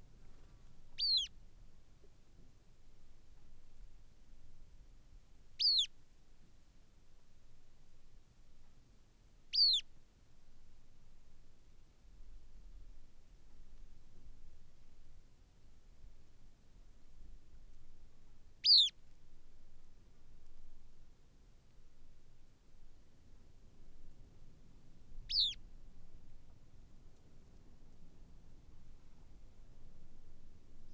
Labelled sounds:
Puna Miner (Geositta punensis)